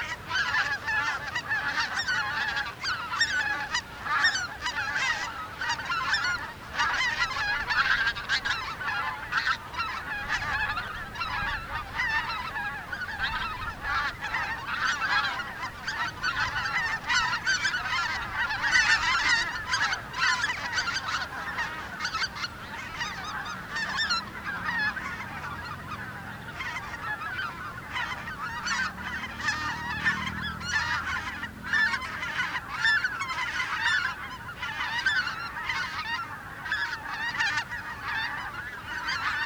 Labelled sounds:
Greater White-fronted Goose (Anser albifrons)
- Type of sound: flight call